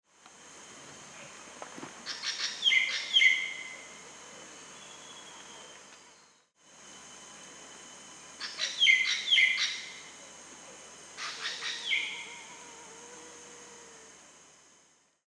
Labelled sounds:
Spangled Drongo (Dicrurus bracteatus)
- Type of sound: song
- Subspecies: carbonarius
- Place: Nekiei, Wario River, East Sepik Province, Papua New Guinea
- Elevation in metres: 65
- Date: 2011-02-27 11:45